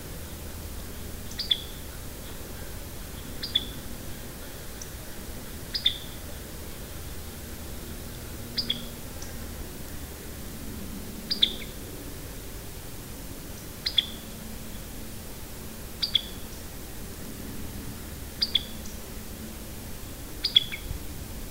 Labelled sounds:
Summer Tanager (Piranga rubra)
- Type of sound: call